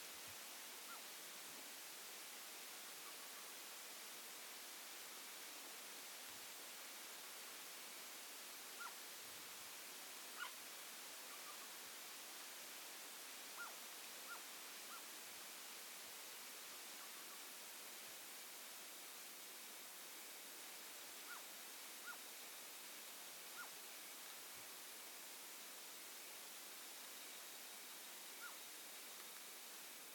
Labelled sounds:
Elf Owl (Micrathene whitneyi)
- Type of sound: alarm call, call
- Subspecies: whitneyi
- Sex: female
- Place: Bill Williams River NWR, Arizona, United States
- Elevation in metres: 150
- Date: 2014-04-05 20:15
- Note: Very quiet calls from a female very close to me, likely agitated by my presence. Male can just be heard singing from the nest about 100m away